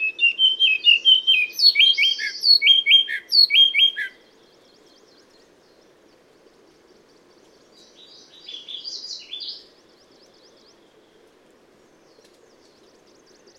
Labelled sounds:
Chinese Blue Flycatcher (Cyornis glaucicomans)
- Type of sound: song